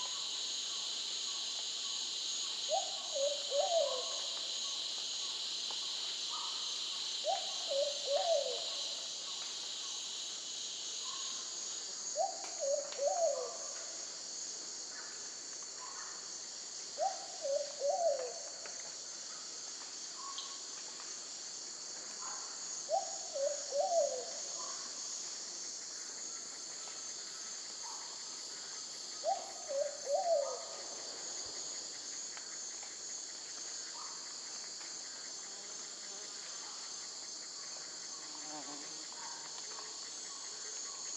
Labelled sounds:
Plumbeous Pigeon (Patagioenas plumbea)
- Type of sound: song